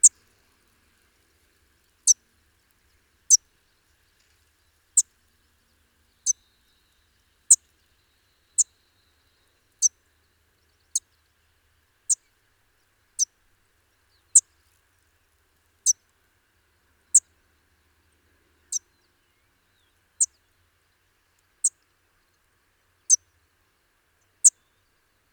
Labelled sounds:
Striped Sparrow (Oriturus superciliosus)
- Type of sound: call